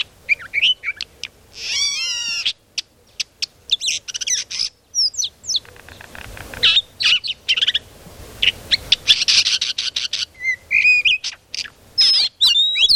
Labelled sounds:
Mocking Cliff Chat (Thamnolaea cinnamomeiventris)
- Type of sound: song